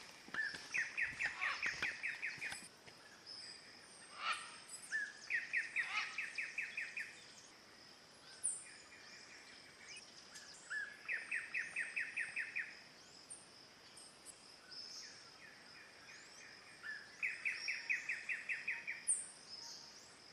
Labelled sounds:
Blackish Antbird (Cercomacroides nigrescens)
- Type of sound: song
- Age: adult
- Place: Tapete verde - Parauapebas, Pará, Brazil
- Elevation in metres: 170
- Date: 2023-09-08 7:04
- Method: in the hand